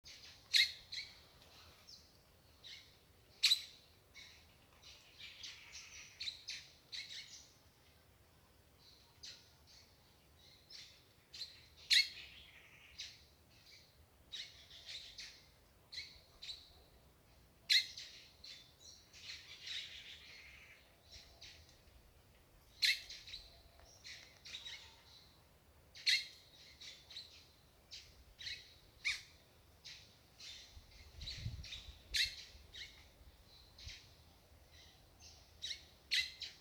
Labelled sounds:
Black-headed Saltator (Saltator atriceps)
- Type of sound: call
- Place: Parque La Montañita, Departamento de Copán, Honduras
- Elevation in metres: 950
- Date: 2017-11-28 11:00